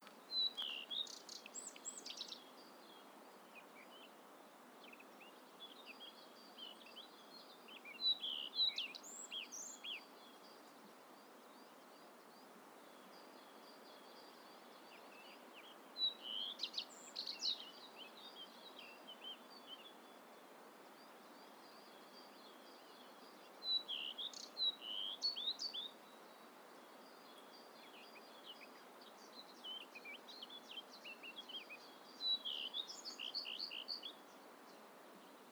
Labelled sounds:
Common Redstart (Phoenicurus phoenicurus)
- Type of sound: song
- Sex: male
- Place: Les Combes, France
- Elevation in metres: 1800
- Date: 2023-06-19 06:30
- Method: in the hand